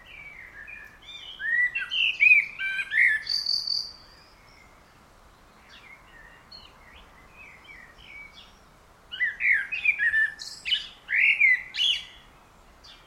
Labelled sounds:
Common Blackbird (Turdus merula)
- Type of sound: song